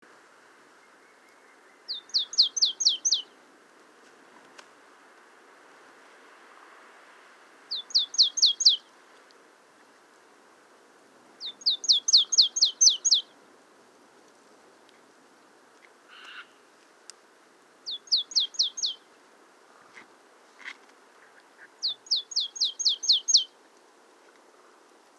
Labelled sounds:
Marsh Tit (Poecile palustris)
- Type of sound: song
- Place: Lesches-en-Diois, Drome, Rhone-Alpes, France
- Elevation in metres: 950
- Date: 2013-01-26 11:00